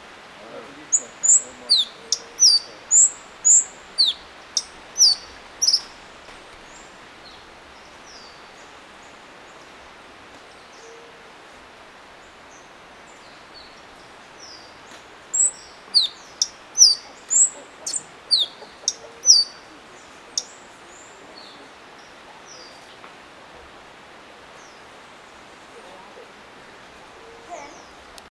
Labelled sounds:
Scaly-breasted Hummingbird (Phaeochroa cuvierii)
- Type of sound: song